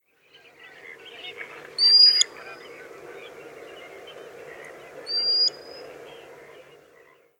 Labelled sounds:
Common Sandpiper (Actitis hypoleucos)
- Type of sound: call
- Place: Ebro Delta, Catalonia, Spain
- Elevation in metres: 0
- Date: 2020-01-05 11:30